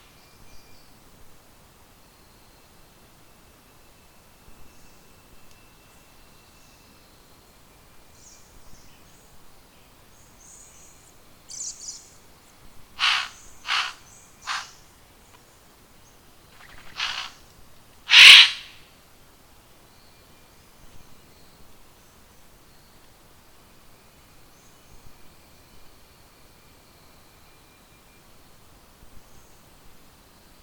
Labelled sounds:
Western Parotia (Parotia sefilata)
- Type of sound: song